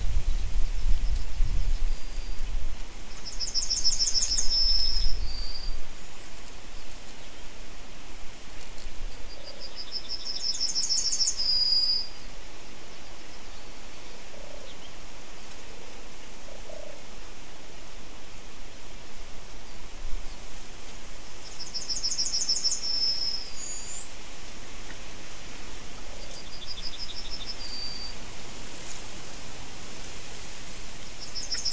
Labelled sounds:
Yellowhammer (Emberiza citrinella)
- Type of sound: song